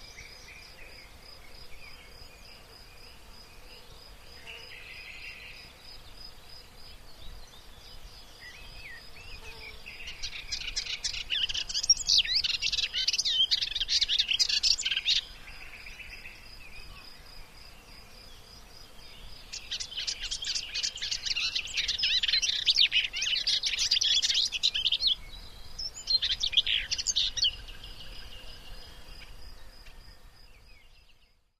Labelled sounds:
Melodious Warbler (Hippolais polyglotta)
- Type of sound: song